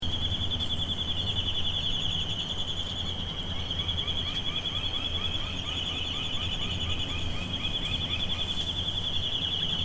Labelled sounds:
Lineated Woodpecker (Dryocopus lineatus)
- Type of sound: song
- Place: Heliconia, Antioquia, Colombia
- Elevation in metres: 1900
- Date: 2017-06-28 08:30